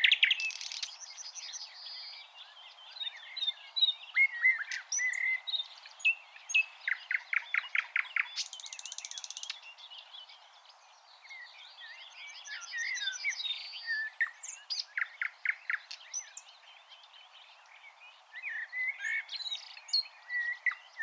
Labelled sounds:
Thrush Nightingale (Luscinia luscinia)
- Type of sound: song